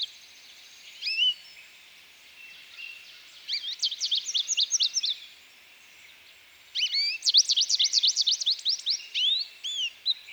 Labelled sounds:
American Goldfinch (Spinus tristis)
- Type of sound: song